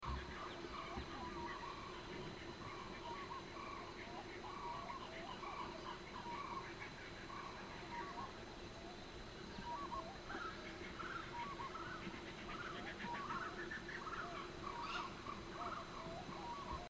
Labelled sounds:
Blue-winged Kookaburra (Dacelo leachii)
- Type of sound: call
- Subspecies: leachii
- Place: Jabiru, West Arnhem Shire, Northern Territory, Australia
- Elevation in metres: 30
- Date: 2017-04-13 07:30